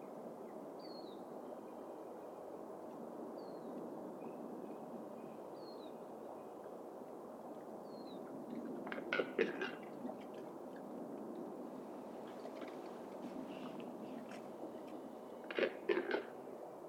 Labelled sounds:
Western Capercaillie (Tetrao urogallus)